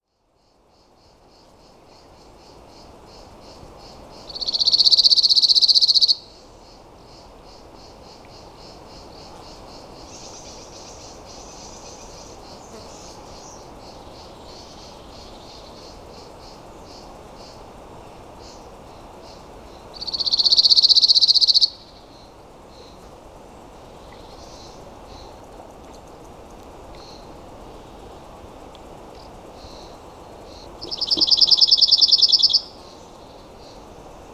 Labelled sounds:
Cirl Bunting (Emberiza cirlus)
- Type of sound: song
- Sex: male
- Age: adult
- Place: Corigliano-Rossano, Province of Cosenza, Calabria, Italy
- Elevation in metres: 650
- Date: 2023-07-08 19:34